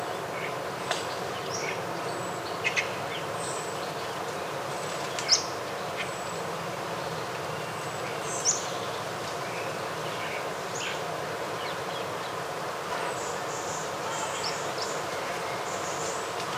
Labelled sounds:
Meadow Pipit (Anthus pratensis)
- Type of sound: flight call
- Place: Arrondissement de Prades (near Sauto), Pyrénées-Orientales, Occitanie, France
- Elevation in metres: 1600
- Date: 2022-11-11 08:33